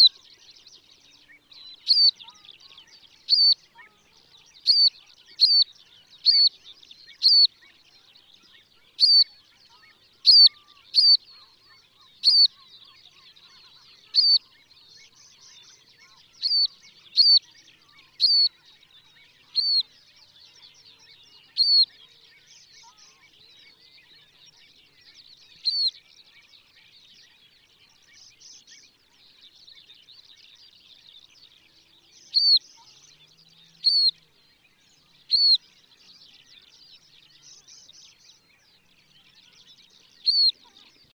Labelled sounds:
Asian Short-toed Lark (Alaudala cheleensis)
- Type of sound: call